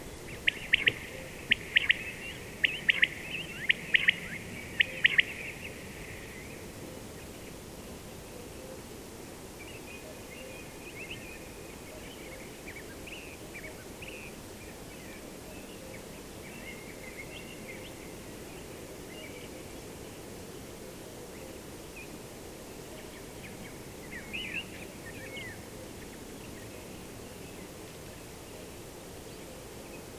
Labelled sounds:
Common Quail (Coturnix coturnix)
- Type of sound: song
- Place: Väster-Stormyran, Lycksele, Västerbottens, Sweden
- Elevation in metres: 460
- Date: 2019-06-13 01:19
- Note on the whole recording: SNR 40dB(ISO/ITU)